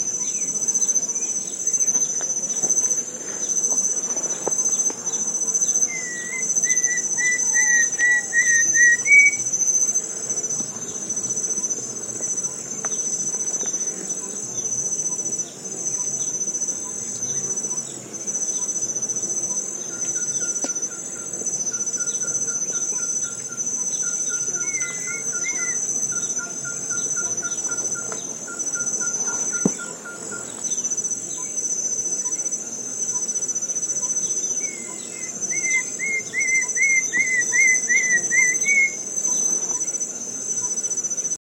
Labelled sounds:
Kemp's Longbill (Macrosphenus kempi)
- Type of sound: song